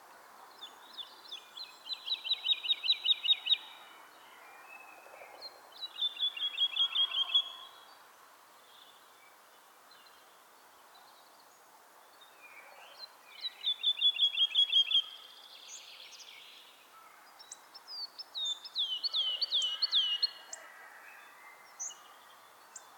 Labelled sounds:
Woodlark (Lullula arborea)
- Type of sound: song
- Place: Kalmthout, Antwerpen, Vlaanderen, Belgium
- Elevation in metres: 20
- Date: 2020-04-05 00:00